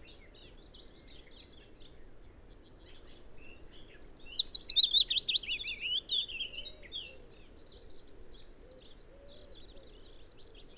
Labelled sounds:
Willow Warbler (Phylloscopus trochilus)
- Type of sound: song